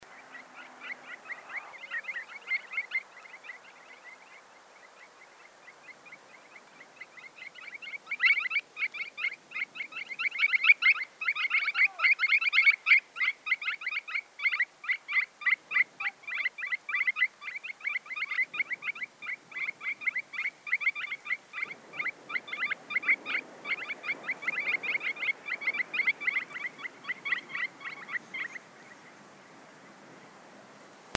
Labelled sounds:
Rufous-bellied Seedsnipe (Attagis gayi)
- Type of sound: flight call
- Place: Huarochirí, Junín, Peru
- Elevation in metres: 4800
- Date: 2015-07-15 11:30
- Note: Flight calls from four individuals (same as in XC261354) as they passed low over peat bog habitat